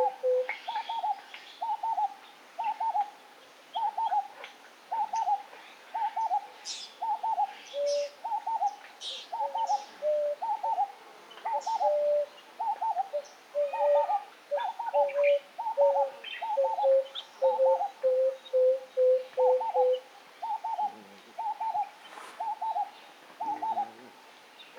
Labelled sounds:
Blue-spotted Wood Dove (Turtur afer)
- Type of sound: song